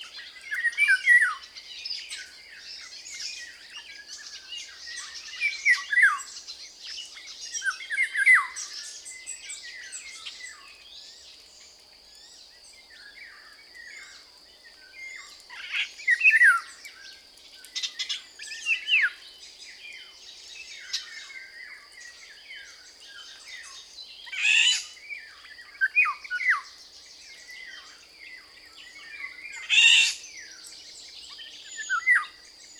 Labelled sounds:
Eurasian Golden Oriole (Oriolus oriolus)